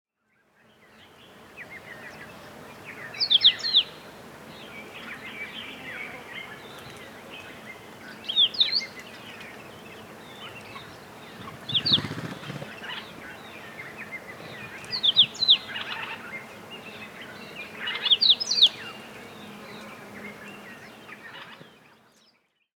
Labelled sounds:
Yellow-fronted Canary (Crithagra mozambica)
- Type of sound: song
- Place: Mogalakwena (near Melk River), Waterberg District Municipality, Limpopo, South Africa
- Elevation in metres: 1200
- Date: 2023-09-12 07:30